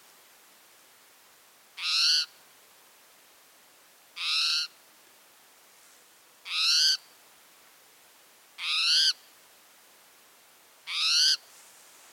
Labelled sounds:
Spotted Towhee (Pipilo maculatus)
- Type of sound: aberrant, call, song
- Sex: male
- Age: adult
- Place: Boulder, Boulder County, Colorado, United States
- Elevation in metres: 2000
- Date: 2020-03-14 13:14
- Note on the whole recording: Okay, so this is an amazing recording. There's a bit of a story here. I was quite close to the bird, an adult male, thinking that its call, although perfectly typically, was a bit quiet. (Compare to the audio of the Spotted Towhee I recorded a week earlier, a bird no closer than today's bird.) So, I'm standing there, recording the bird, struck by the monotony of the call notes. Again, the only remotely notable thing was that the call didn't seem terribly loud for a bird so close. I'm thinking to myself, "Gee, this is a sorta pointless exercise, but, then again, Ed Pandolfino and Don Kroodsma and Nathan Pieplow are always saying that it's worthwhile to get long recordings...and I have absolutely nothing better to do out here in the middle of nowhere...so, what the heck...why not?" And then something marvelous happened. It starts at the 00:34.5-second mark, with that barely audible, Bushtit-like trill. But it's not a Bushtit. Then that whistled note at 0:037.3. Then the Bushtit-like element again at 00:38.0. Then tiny little song-like sequences. But also strange elements like the one at 00:58.5 and again at 1:00.2 and 1:01.6. And it just kept going and going, getting more and more complex. And then, at 2:33.3, the towhee gives its last weird element, a Red-winged Blackbird-like down-slur, and then the towhee fell silent in the bush. So, yeah, sometimes it's a good idea to keep the recorder running! The song was incredibly soft, and if I hadn't been standing right there, already listening to the calling bird, I'm sure I would have walked right past it